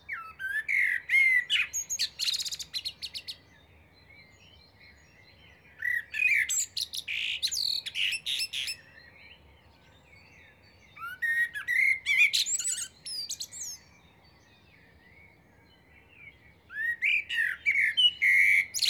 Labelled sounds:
Common Blackbird (Turdus merula)
- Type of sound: song